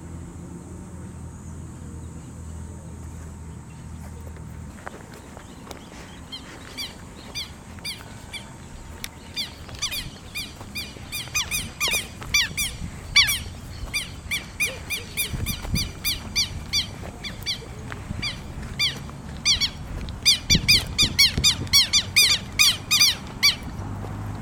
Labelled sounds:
Southern Lapwing (Vanellus chilensis)
- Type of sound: alarm call